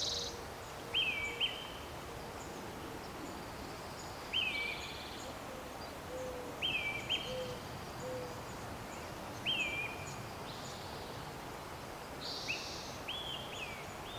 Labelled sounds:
Olive-sided Flycatcher (Contopus cooperi)
- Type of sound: call